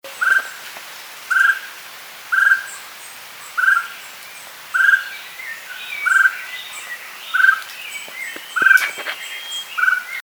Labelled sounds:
Rufous-tailed Antthrush (Chamaeza ruficauda)
- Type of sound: call
- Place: Teresópolis, Rio de Janeiro, Brazil
- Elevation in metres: 1200
- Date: 2017-10-19 11:30